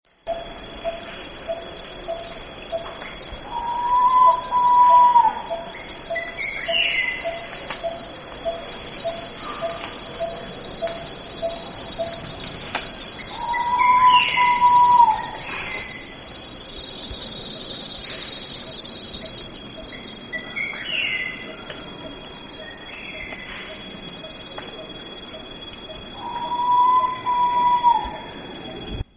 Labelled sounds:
Philippine Pitta (Erythropitta erythrogaster)
- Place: Mount Makiling, Luzon, Philippines
- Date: 2009-04-19 07:00